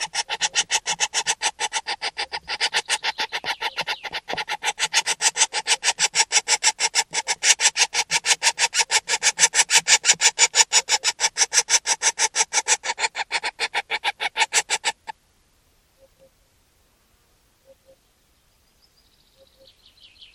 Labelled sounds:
Middle Spotted Woodpecker (Dendrocoptes medius)
- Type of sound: begging call